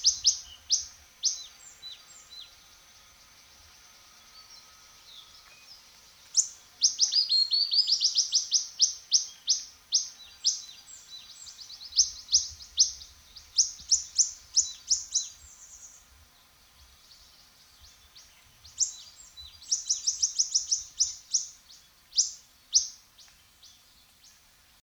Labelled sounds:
Chinese Leaf Warbler (Phylloscopus yunnanensis)
- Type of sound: call